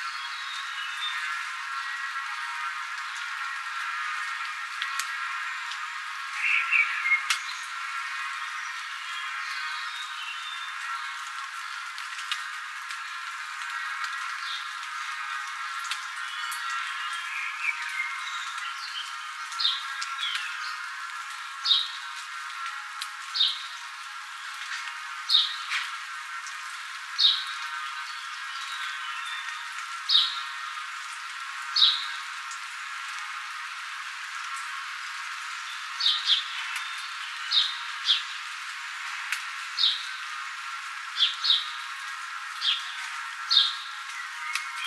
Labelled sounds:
House Sparrow (Passer domesticus)
- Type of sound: song